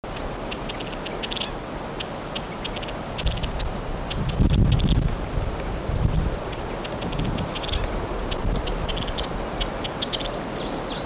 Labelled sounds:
Dinelli's Doradito (Pseudocolopteryx dinelliana)
- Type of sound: song
- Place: Laguna Mar Chiquita, Córdoba, Argentina
- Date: 1997-05-10